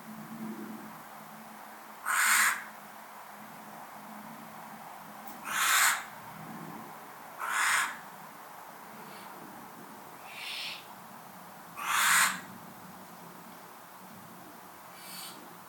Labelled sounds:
Western Barn Owl (Tyto alba)